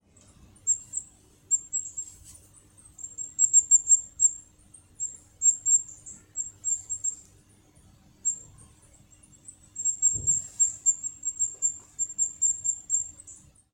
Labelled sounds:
Common Firecrest (Regulus ignicapilla)
- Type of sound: call
- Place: Cossato, Provincia di Biella, Piemonte, Italy
- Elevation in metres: 260
- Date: 2024-01-02 14:00